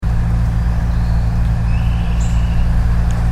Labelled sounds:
Bran-colored Flycatcher (Myiophobus fasciatus)
- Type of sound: call
- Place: Tapiratiba, São Paulo, Brazil
- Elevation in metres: 900
- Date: 2014-09-03 06:00